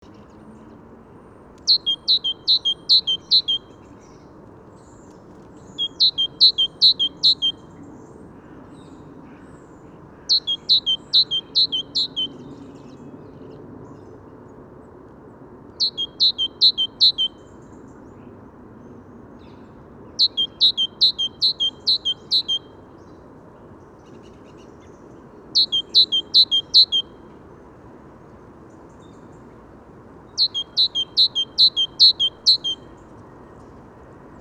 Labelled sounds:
Great Tit (Parus major)
- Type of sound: song
- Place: Paris, Paris, Île-de-France, France
- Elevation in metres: 50
- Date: 2011-01-30 08:30
- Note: 1er ind